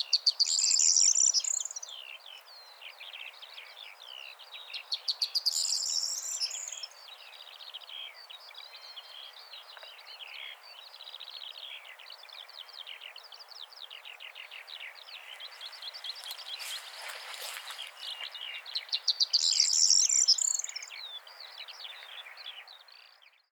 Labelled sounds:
Corn Bunting (Emberiza calandra)
- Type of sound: song